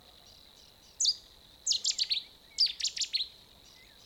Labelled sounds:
Cetti's Warbler (Cettia cetti)
- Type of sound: song
- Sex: male
- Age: adult
- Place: Arrondissement d'Abbeville (near Noyelles-sur-Mer), Somme, Hauts-de-France, France
- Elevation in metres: 0
- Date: 2021-04-19 21:15